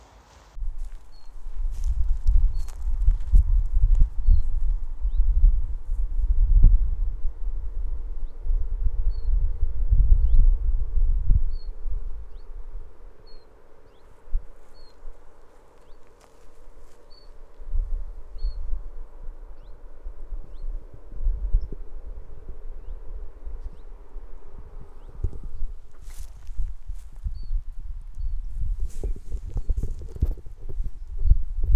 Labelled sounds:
Common Chiffchaff (Phylloscopus collybita)
- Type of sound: call
- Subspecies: tristis
- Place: Kumla Municipality, Örebro County, Sweden
- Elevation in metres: 60
- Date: 2022-10-03 12:00